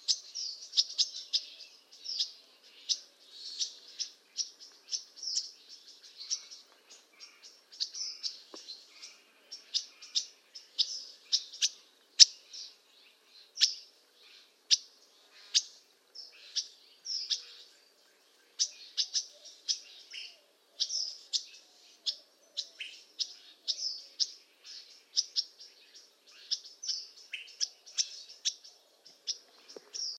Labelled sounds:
Bewick's Wren (Thryomanes bewickii)
- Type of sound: call